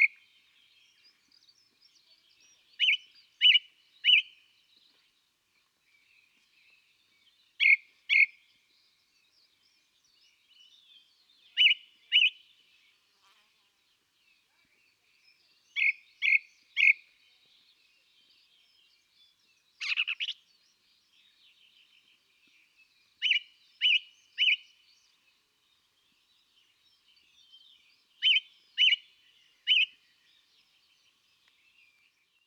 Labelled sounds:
Ring Ouzel (Turdus torquatus)
- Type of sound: song